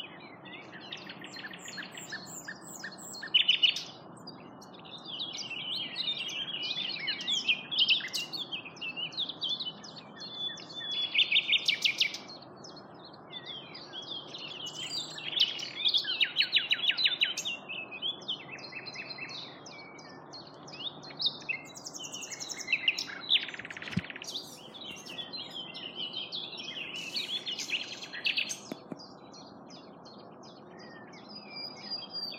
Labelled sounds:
Common Nightingale (Luscinia megarhynchos)
- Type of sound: song